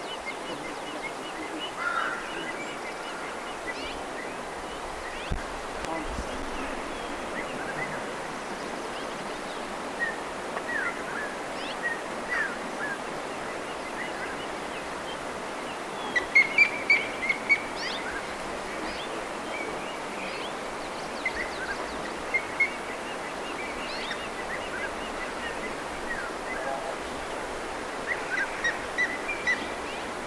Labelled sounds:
Grey-headed Woodpecker (Picus canus)
- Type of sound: call